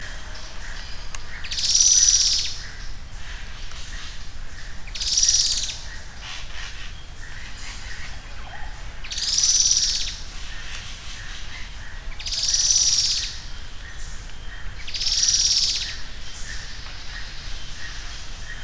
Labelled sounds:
Olivaceous Woodcreeper (Sittasomus griseicapillus)
- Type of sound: song
- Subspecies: jaliscensis
- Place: La Jungla, Los Tuxtlas, Vera Cruz, Mexico
- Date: 2003-04-05 18:00
- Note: ID certainty 100%. (Archiv. tape 161 side A track 13 seq. A)